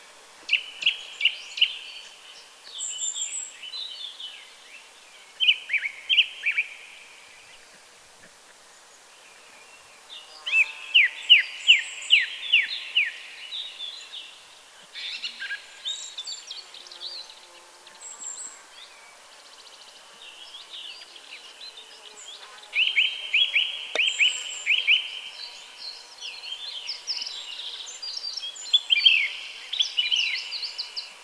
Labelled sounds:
Song Thrush (Turdus philomelos)
- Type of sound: song
- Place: Campoussy, Pyrénées-Orientales, Occitanie, France
- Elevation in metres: 700
- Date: 2019-04-02 08:30